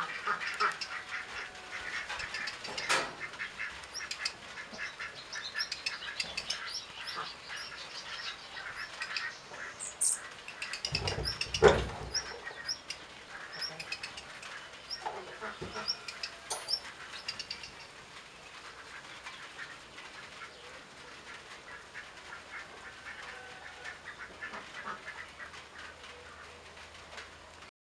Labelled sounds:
Black Redstart (Phoenicurus ochruros)
- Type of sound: call